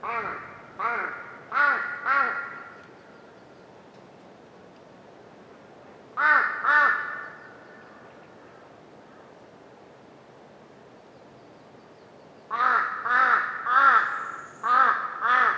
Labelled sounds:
Large-billed Crow (Corvus macrorhynchos)
- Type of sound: call